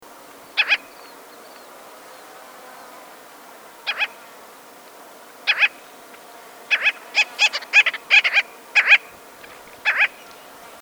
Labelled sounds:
Gull-billed Tern (Gelochelidon nilotica)
- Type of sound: flight call, calling whilst foraging
- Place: Salton Sea, CA, United States
- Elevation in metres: -70
- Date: 2015-05-14 07:12